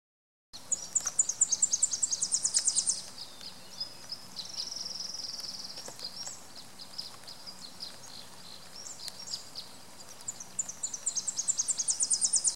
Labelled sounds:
Tennessee Warbler (Leiothlypis peregrina)
- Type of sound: song
- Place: Tongass National Forest (near Yakutat), Yakutat, Alaska, United States
- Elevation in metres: 20
- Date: 2014-06-30 12:00
- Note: This recording was made with Panasonic Lumix DMC-FZ60 camera video function. The MP4 File was converted to .mp3 using Zamzar file conversion service. The purpose was to document what is likely the first ever summer season record of Tennessee Warbler for Yakutat, Alaska. Bird was singing distinctly and repeatedly. However, thick bushes and frequent heavy rain precluded a visual on this bird. The habitat at the edge of town near the US Forest Service office is thick alders, scattered willows, open meadow and a few spruce trees. The terrain is flat and the climate cool and moist